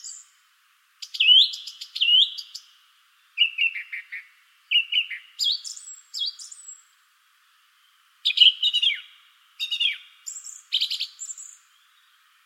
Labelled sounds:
Song Thrush (Turdus philomelos)
- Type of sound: song